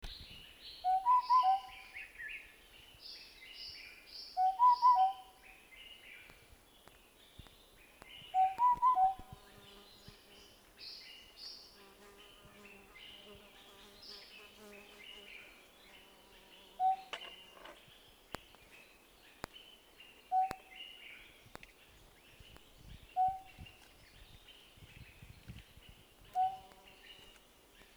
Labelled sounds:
Tropical Boubou (Laniarius major)
- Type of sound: song
- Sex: female, male
- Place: Gwassi Hills, Kenya
- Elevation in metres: 2000
- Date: 2012-02-23 07:30